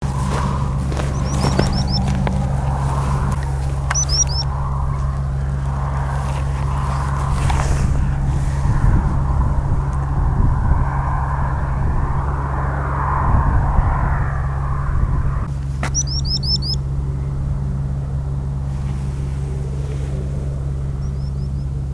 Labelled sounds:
Common Sandpiper (Actitis hypoleucos)
- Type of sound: flight call
- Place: Kazaly District, Kyzylorda Province, Kazakhstan
- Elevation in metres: 90
- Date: 2014-04-30 05:30